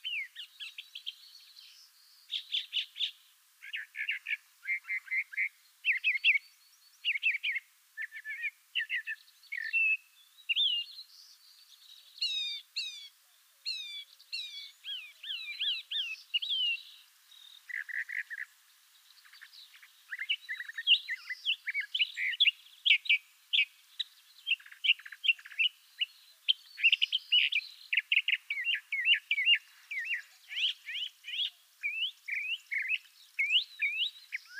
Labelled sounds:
Northern Mockingbird (Mimus polyglottos)
- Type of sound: song